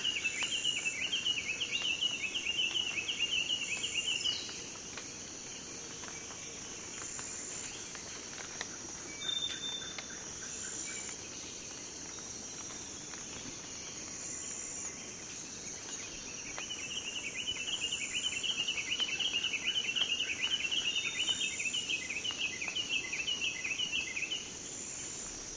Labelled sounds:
Grey Longbill (Macrosphenus concolor)
- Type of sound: song